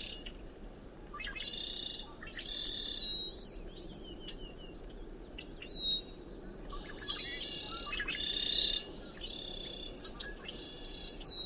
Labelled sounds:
Red-winged Blackbird (Agelaius phoeniceus)
- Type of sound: song